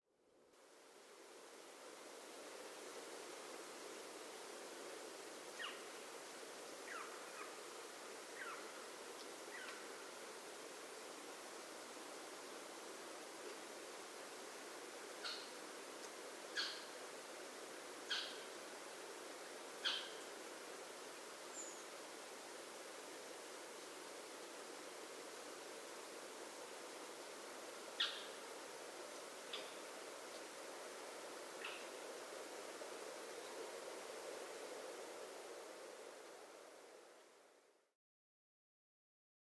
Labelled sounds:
Boreal Owl (Aegolius funereus)
- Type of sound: call, nocturnal flight call
- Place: Hällögern; Västerbotten, Sweden
- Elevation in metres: 10
- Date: 2021-09-26 04:30